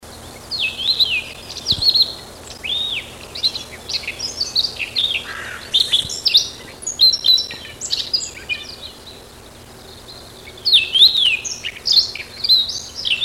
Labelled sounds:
Siberian Rubythroat (Calliope calliope)
- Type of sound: song
- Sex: male
- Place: Сосновый, Irkutsky District, Иркутская, Russian Federation
- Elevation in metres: 440
- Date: 1993-06-01 10:30